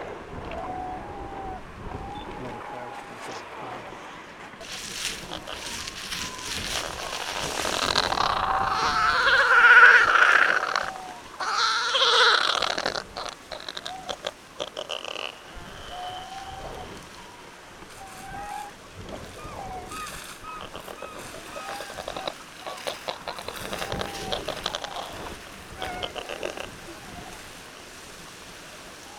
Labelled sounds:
Northern Giant Petrel (Macronectes halli)
- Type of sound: call